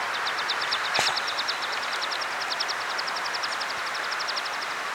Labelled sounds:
Meadow Pipit (Anthus pratensis)
- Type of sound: song
- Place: Falsterbo, Guldskogen-north-side-along-fench_to_Ljungen, Sweden
- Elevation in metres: 4
- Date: 2011-05-30 16:12